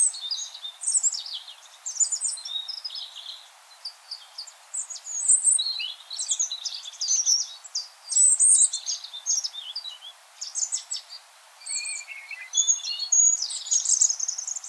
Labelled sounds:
European Robin (Erithacus rubecula)